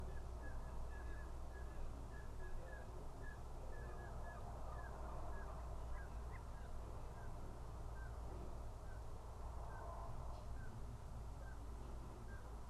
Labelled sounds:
Common Scoter (Melanitta nigra)
- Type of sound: nocturnal flight call
- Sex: male
- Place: Jullouville, Manche, Normandie, France
- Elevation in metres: 90
- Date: 2021-04-13 00:00